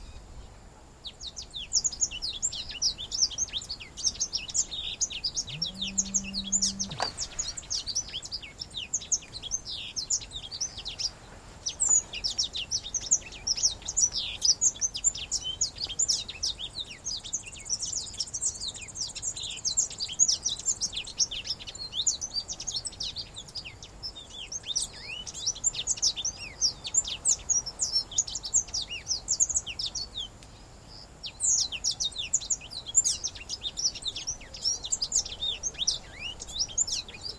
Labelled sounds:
Yellow-crowned Canary (Serinus flavivertex)
- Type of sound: song